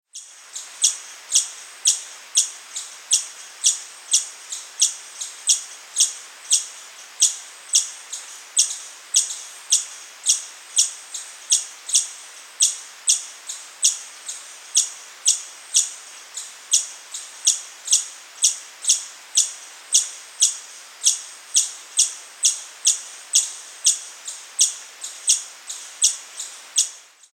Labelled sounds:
Long-tailed Hermit (Phaethornis superciliosus)
- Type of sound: lekking birds
- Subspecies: superciliosus
- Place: Reserve Naturelle de la Trinite, French Guiana
- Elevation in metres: 120
- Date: 2009-10-19